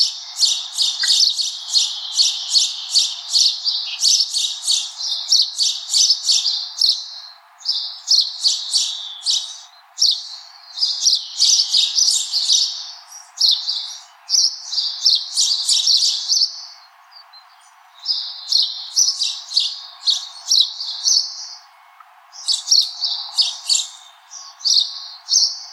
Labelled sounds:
House Sparrow (Passer domesticus)
- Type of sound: call